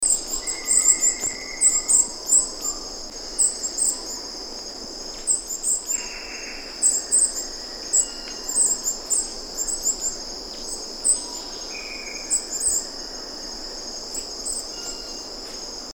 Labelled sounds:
Yellow-capped Pygmy Parrot (Micropsitta keiensis)
- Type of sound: call
- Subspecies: chloroxantha
- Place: Selat Sagawin, Batanta, Raja Ampat, West Papua, Indonesia
- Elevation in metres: 340
- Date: 2013-07-31 09:17
- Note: A pair close to a nest, sitting facing downwards on the upper part of a sloping tree trunk and calling. Same individual(s) as in XC163280, XC163281